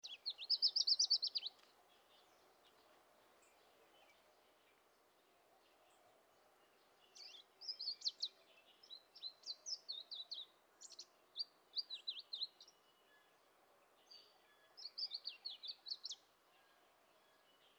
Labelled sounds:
Pallas's Leaf Warbler (Phylloscopus proregulus)
- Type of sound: song
- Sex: male
- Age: adult
- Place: Yexie, Songjiang, Shanghai, China
- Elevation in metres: 0
- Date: 2020-03-21 09:40